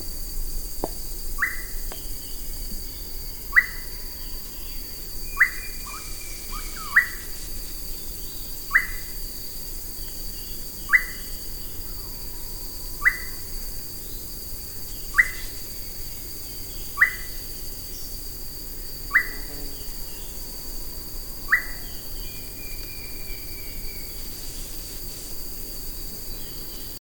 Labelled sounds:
Short-tailed Antthrush (Chamaeza campanisona)
- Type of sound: call